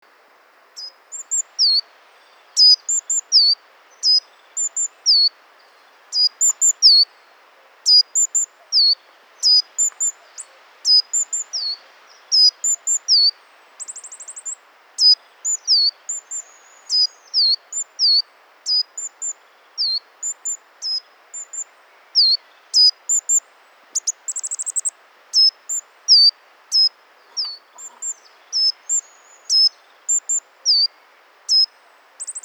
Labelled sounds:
Coal Tit (Periparus ater)
- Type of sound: call
- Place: France Val-Maravel, Drome, Rhone-Alpes, France
- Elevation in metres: 850
- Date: 2013-05-12 08:00